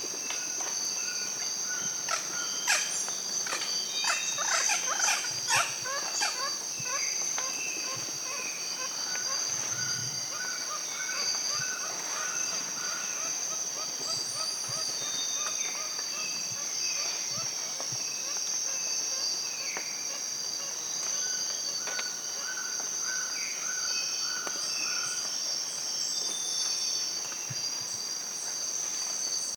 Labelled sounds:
Guayaquil Woodpecker (Campephilus gayaquilensis)